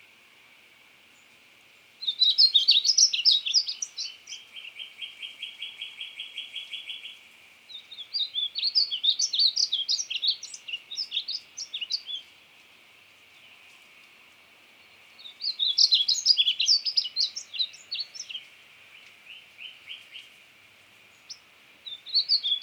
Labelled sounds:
Painted Bunting (Passerina ciris)